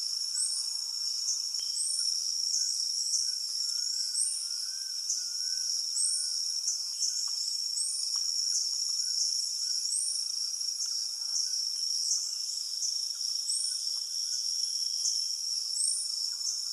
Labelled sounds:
Paradise Tanager (Tangara chilensis)
- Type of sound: dawn song